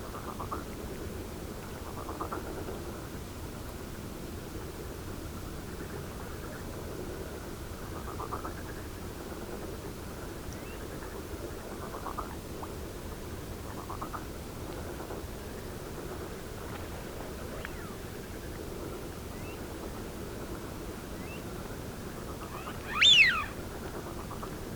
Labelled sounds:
Eurasian Wigeon (Mareca penelope)
- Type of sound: call